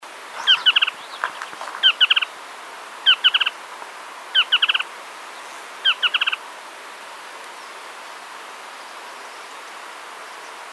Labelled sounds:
Tschudi's Tapaculo (Scytalopus acutirostris)
- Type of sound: song
- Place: Comas, Junín, Peru
- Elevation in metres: 3240
- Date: 2008-05-02 10:46